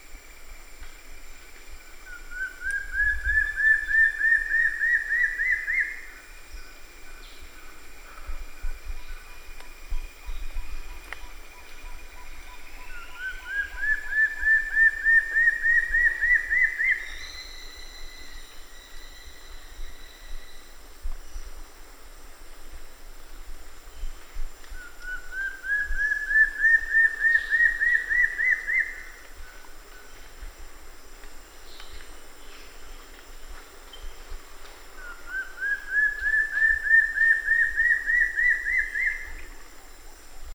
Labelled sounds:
Undulated Antshrike (Frederickena unduliger)
- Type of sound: song